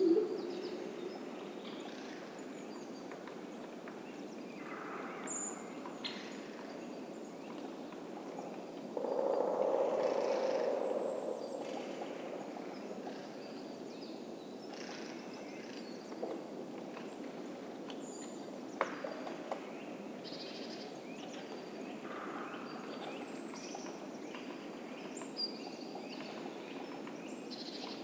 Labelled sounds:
Stock Dove (Columba oenas)
- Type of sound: song